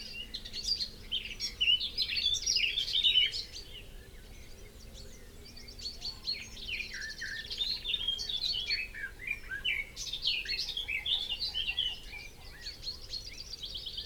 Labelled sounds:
Garden Warbler (Sylvia borin)
- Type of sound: song